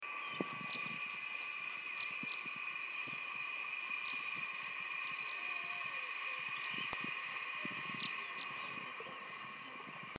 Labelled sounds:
White-thighed Swallow (Atticora tibialis)
- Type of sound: call
- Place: Village 10km north of Oventeni, Ucayali Region, Peru
- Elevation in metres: 1100
- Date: 2013-09-29 07:23
- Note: Just outside village, above field, not houses. Highpass 250Hz, volume up